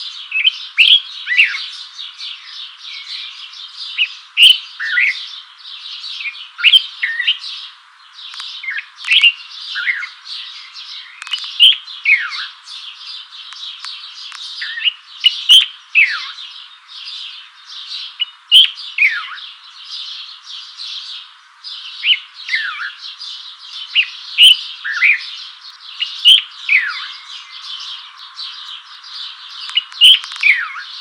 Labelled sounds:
White-spectacled Bulbul (Pycnonotus xanthopygos)
- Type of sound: song
- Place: Çamyuva, Kemer, Antalya Province, Turkey
- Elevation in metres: 10
- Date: 2014-06-14 05:19